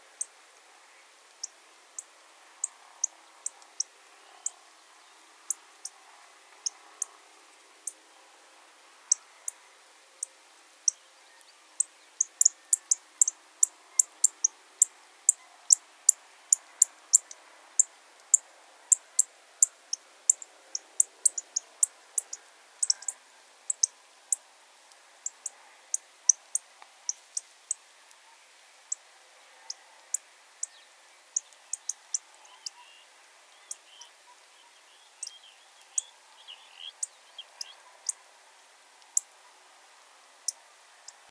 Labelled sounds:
Bay-capped Wren-Spinetail (Spartonoica maluroides)
- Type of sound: call